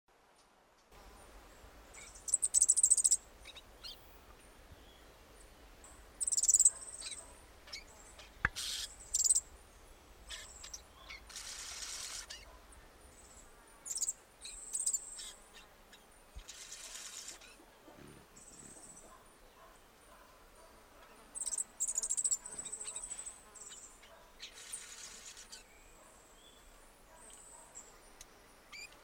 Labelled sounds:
Yellow-faced Grassquit (Tiaris olivaceus)
- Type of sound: song
- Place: Altos del Torreón, Altos de Cerro Azul, Panama
- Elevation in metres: 800
- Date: 2011-04-02